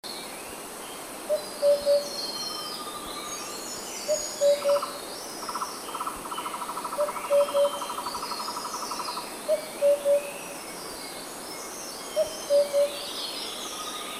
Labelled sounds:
Sunda Cuckoo (Cuculus lepidus)
- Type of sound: song
- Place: Gede Pangrango National Park, West Java Province, Java, Indonesia
- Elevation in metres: 1500
- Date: 2001-09-11 06:50